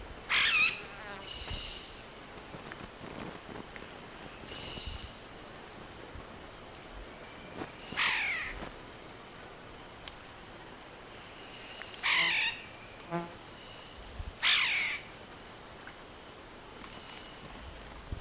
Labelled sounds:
Black-capped Donacobius (Donacobius atricapilla)
- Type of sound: call